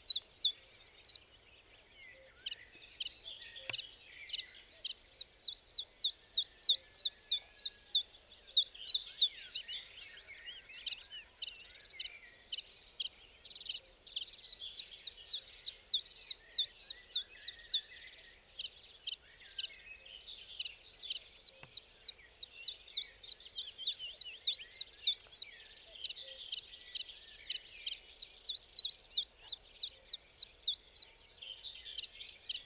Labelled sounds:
Common Chiffchaff (Phylloscopus collybita)
- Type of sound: song